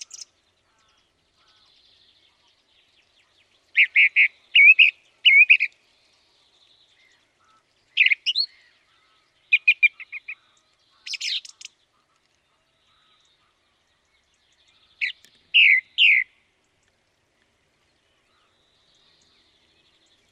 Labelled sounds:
Song Thrush (Turdus philomelos)
- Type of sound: song